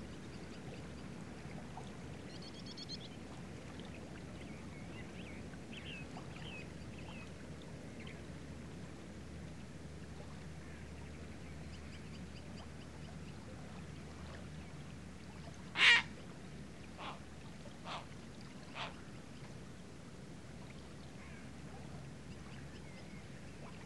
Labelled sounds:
Grey Heron (Ardea cinerea)
- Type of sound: nocturnal flight call